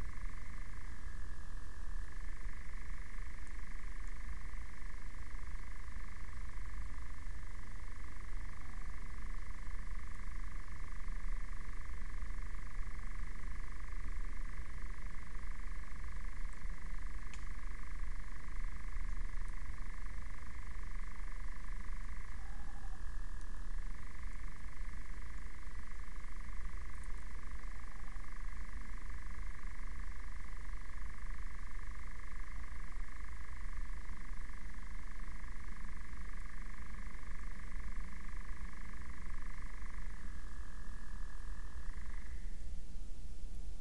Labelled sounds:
European Nightjar (Caprimulgus europaeus)
- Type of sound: song